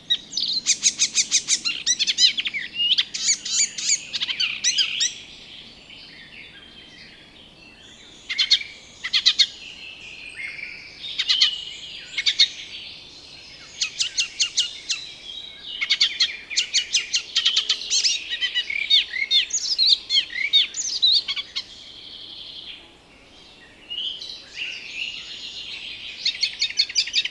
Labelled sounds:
Icterine Warbler (Hippolais icterina)